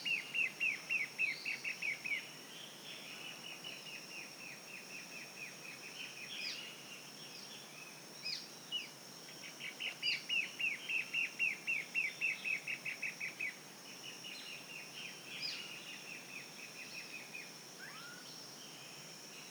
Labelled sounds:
Silvery-flanked Antwren (Myrmotherula luctuosa)